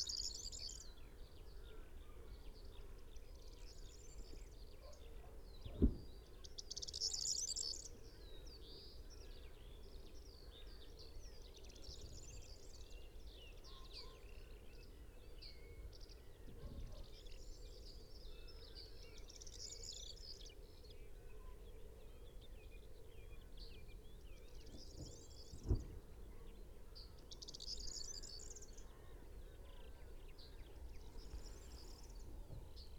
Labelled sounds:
Corn Bunting (Emberiza calandra)
- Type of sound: song